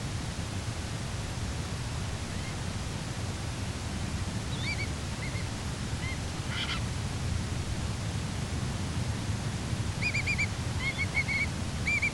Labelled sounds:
Eurasian Whimbrel (Numenius phaeopus)
- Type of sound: nocturnal flight call